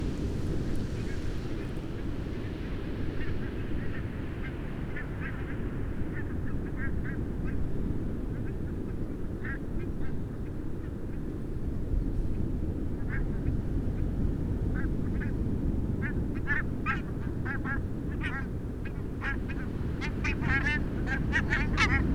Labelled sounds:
Barnacle Goose (Branta leucopsis)
- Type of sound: flight call
- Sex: female, male
- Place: Suffolk Coastal District (near Saxmundham), Suffolk, England, United Kingdom
- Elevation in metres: 0
- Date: 2012-09-13 06:07
- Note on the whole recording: Barnacle geese flight calls ... not filtered ... parabolic